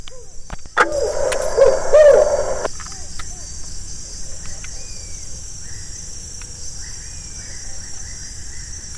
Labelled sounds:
White-crowned Hornbill (Berenicornis comatus)
- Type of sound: call
- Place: Kinabatangan River Sabah, Malaysia
- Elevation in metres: 30
- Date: 2015-10-12 17:30